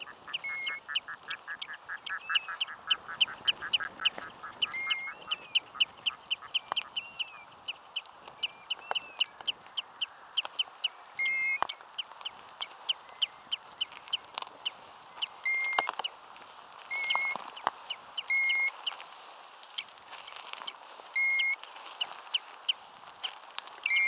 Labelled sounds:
European Golden Plover (Pluvialis apricaria)
- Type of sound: call, song
- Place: Reykhólar, Westfjords Region, Iceland
- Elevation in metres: 10
- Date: 2018-07-18 23:00